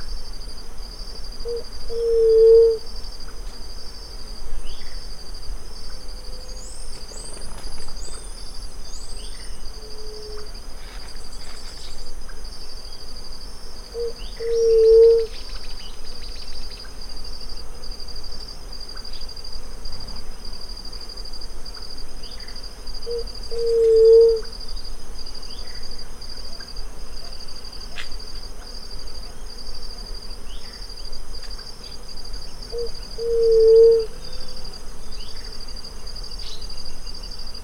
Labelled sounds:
White-tipped Dove (Leptotila verreauxi)
- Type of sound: song